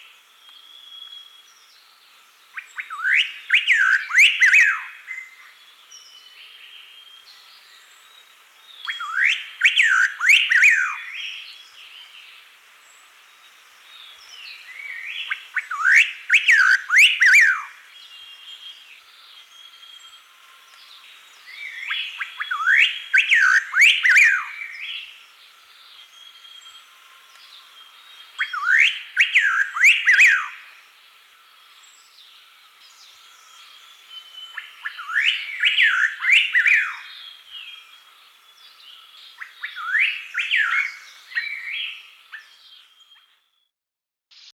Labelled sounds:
Striated Laughingthrush (Grammatoptila striata)
- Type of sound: song